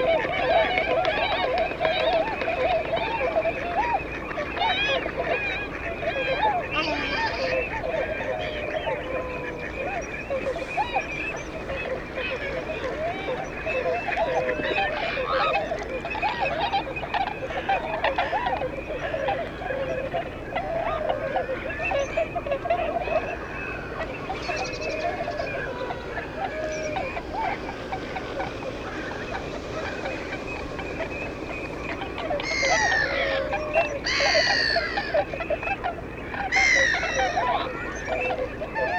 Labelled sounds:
Tundra Swan (Cygnus columbianus)